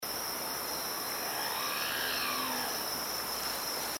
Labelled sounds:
Wattled Guan (Aburria aburri)
- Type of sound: song
- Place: Pava Negra Nature Reserve - Florencia, Caquetá., Colombia
- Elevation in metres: 1400
- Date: 2021-01-25 15:30